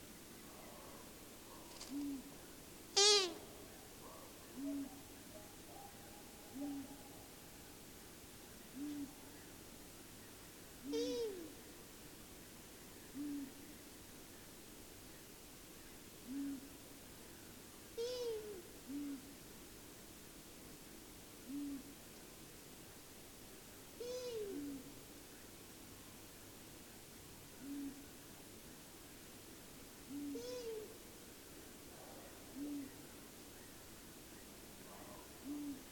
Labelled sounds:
Long-eared Owl (Asio otus)